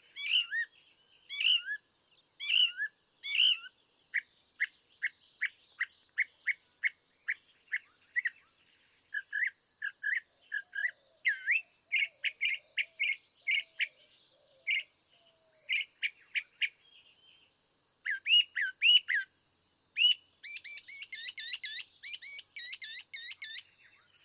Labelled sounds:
Northern Mockingbird (Mimus polyglottos)